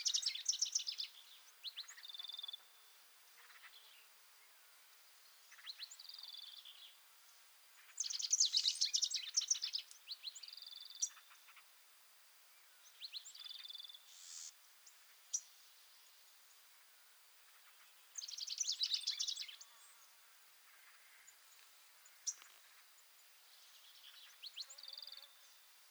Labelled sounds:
Rufous-crowned Sparrow (Aimophila ruficeps)
- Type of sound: song